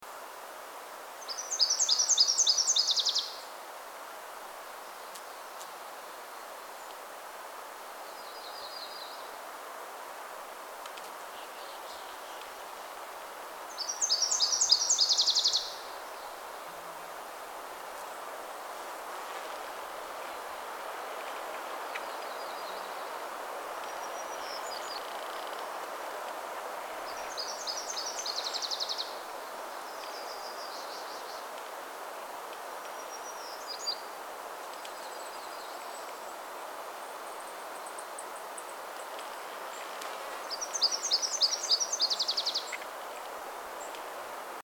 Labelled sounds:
Nashville Warbler (Leiothlypis ruficapilla)
- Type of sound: song
- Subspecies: ridgwayi
- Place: Keenes Horse Camp/ Muddy Meadows Area, Skamania County, Washington, United States
- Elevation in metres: 1300
- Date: 2015-06-17 10:05